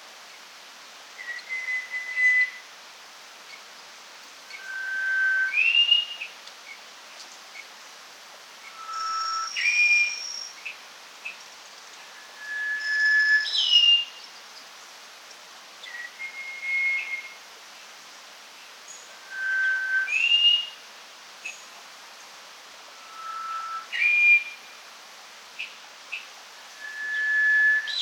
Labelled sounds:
Bougainville Bush Warbler (Horornis haddeni)
- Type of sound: song